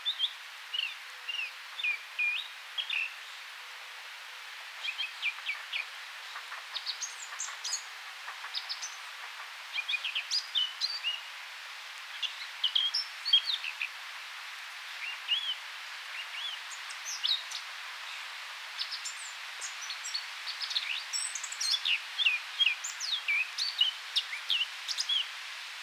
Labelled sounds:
Eurasian Blackcap (Sylvia atricapilla)
- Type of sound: song